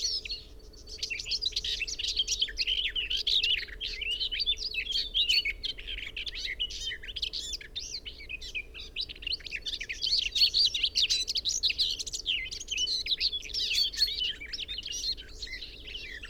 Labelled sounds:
Garden Warbler (Sylvia borin)
- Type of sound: song